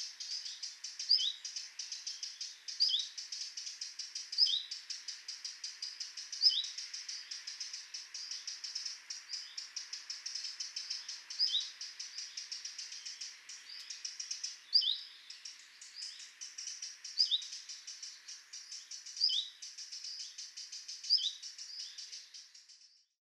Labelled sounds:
Common Chiffchaff (Phylloscopus collybita)
- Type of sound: call